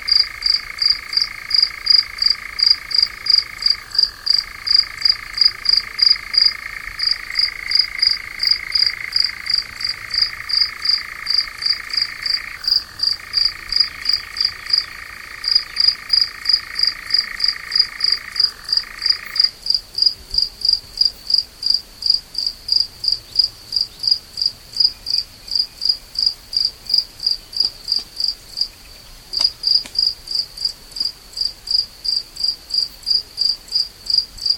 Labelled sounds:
European Nightjar (Caprimulgus europaeus)
- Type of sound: song